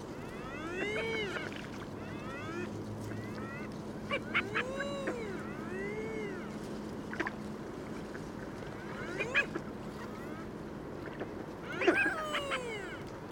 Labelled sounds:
Common Pochard (Aythya ferina)